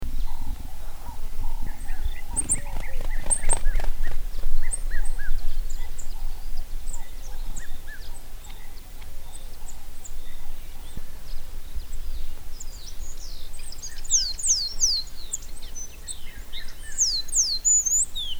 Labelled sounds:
Forest Canary (Crithagra scotops)
- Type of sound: call, song
- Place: Eweni, Champagne Castle, Drakensberg, KwaZulu-Natal, South Africa
- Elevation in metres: 1500
- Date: 2015-11-21 06:30
- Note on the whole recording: Soft 'conversational' calls from a party of 8 Forest Canaries (including juveniles), foraging on thistles and weeds at the roadside in a forest-edge habitat in mountain foothills. This is followed by beautiful song sequences by one of the birds